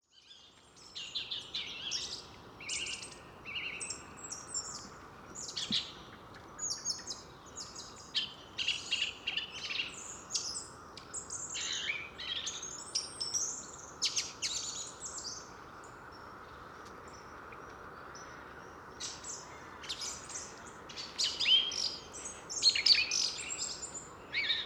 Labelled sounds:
Song Thrush (Turdus philomelos)
- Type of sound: song
- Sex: male
- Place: Great Britain (near Saint Mellons), Cardiff, Wales, United Kingdom
- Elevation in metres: 10
- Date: 2022-01-15 09:59
- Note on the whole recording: Stereo parabola to Zoom f6, HPF applied. 2 Males counter singing 20m apart, best heard through headphones. Same birds as in XC697614